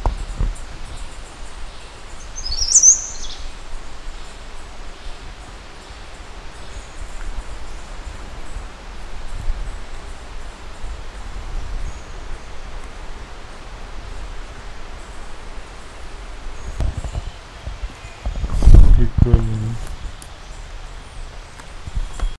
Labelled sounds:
Cabanis's Wren (Cantorchilus modestus)
- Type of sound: call